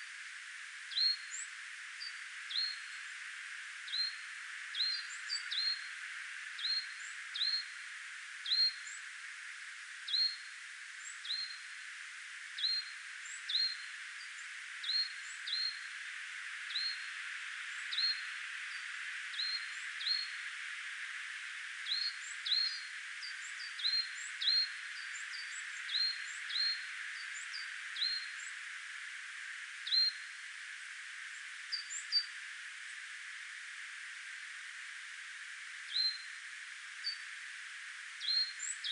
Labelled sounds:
Coal Tit (Periparus ater)
- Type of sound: call